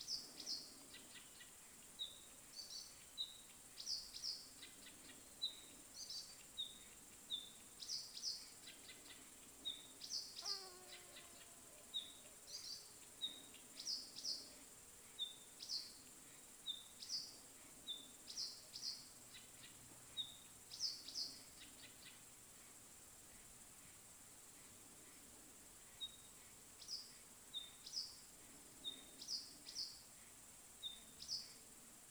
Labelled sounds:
Blyth's Reed Warbler (Acrocephalus dumetorum)
- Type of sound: song